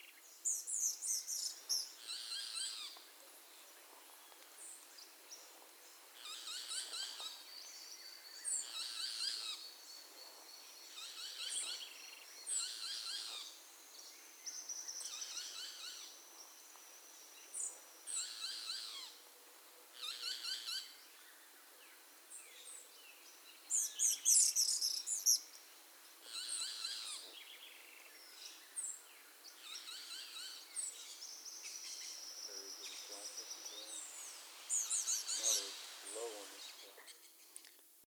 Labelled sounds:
Variegated Flycatcher (Empidonomus varius)
- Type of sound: call